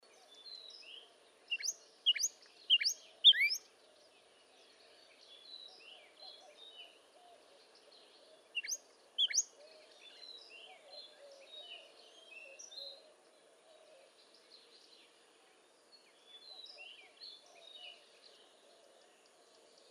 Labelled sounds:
Northern Cardinal (Cardinalis cardinalis)
- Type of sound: song
- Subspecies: affinis
- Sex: male
- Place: Presa Chiculi, Rio Yaqui, Sonora, Mexico
- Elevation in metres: 40
- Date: 2018-07-18 09:04
- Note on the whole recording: adult male singing rather slow, hesitant song; it had been singing more strongly shortly before